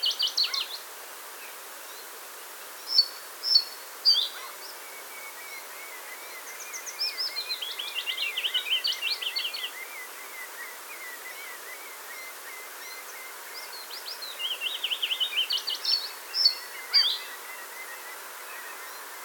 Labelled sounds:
Willow Warbler (Phylloscopus trochilus)
- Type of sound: song